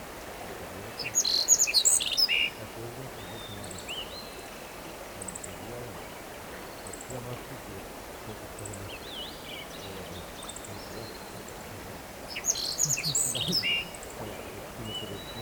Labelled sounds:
Meadow Bunting (Emberiza cioides)
- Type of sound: song